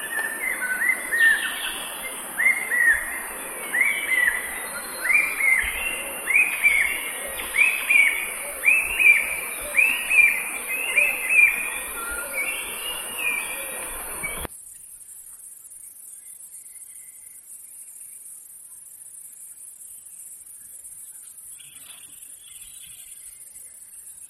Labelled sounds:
Dark Hawk-Cuckoo (Hierococcyx bocki)
- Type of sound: song